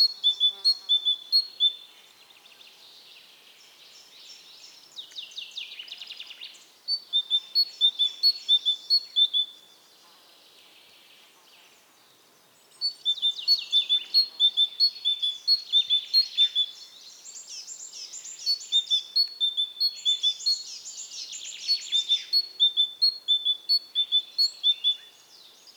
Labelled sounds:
Great Tit (Parus major)
- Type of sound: song